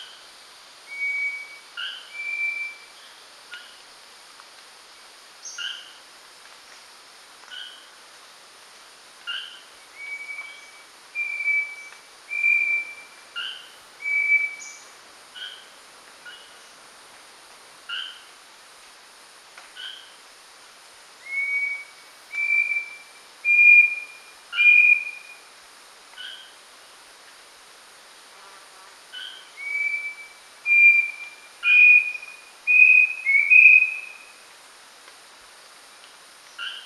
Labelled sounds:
Brush Cuckoo (Cacomantis variolosus)
- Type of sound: song
- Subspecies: addendus
- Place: Chupukama Ridge Guadalcanal 1400m, Solomon Islands
- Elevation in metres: 1400
- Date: 2015-09-16 10:41